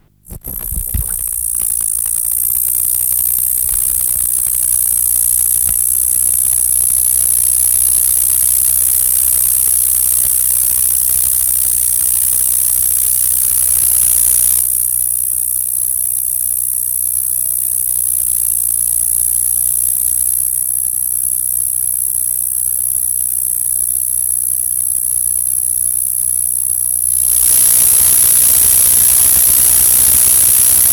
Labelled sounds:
Bradyporus macrogaster
- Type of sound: calling song
- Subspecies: macrogaster
- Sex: male
- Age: adult
- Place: Lesbos/Mytilini, Agios Fokas bei Vatera, Greece
- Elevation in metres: 5
- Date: 1993-05-26 20:00
- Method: studio recording
- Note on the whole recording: Filename: cama9302.wav; tape no.: U51/93g; Temperatur vielleicht etwas hoeher